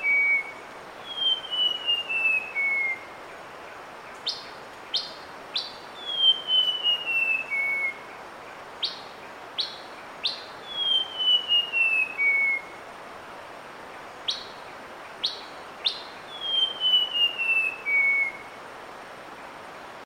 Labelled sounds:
Moustached Babbler (Malacopteron magnirostre)
- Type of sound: call